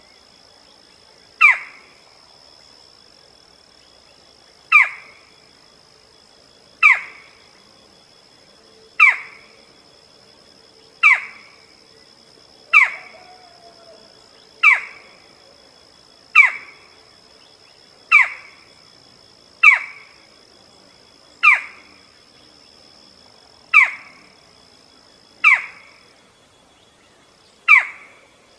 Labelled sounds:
Barred Forest Falcon (Micrastur ruficollis)